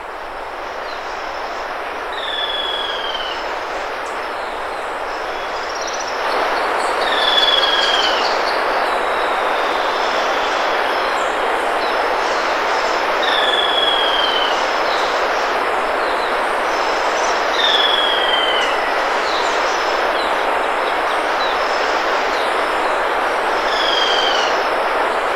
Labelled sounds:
Chestnut-crowned Foliage-gleaner (Automolus rufipileatus)
- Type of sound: song
- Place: Rio Negro/Rio Frio area, Tachira, Venezuela
- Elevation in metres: 400
- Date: 1996-12-26 07:00
- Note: ID certainty 95%. (Archiv. tape 50 side B track 20 seq. A)